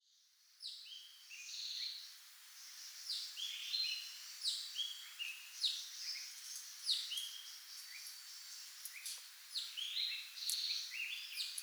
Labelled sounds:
Golden-fronted Leafbird (Chloropsis aurifrons)
- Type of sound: call, subsong
- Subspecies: pridii
- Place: Doi Sa Ngo, Chiang Saen District, Chiang Rai, Thailand
- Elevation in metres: 550
- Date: 2021-12-26 10:30